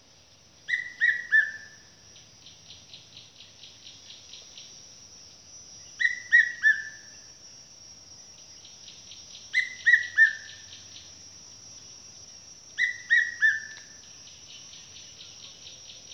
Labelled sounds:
Red-chested Cuckoo (Cuculus solitarius)
- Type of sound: song